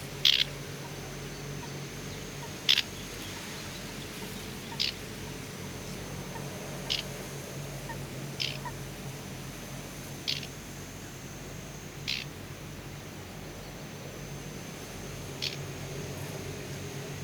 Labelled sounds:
Eurasian Reed Warbler (Acrocephalus scirpaceus)
- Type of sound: call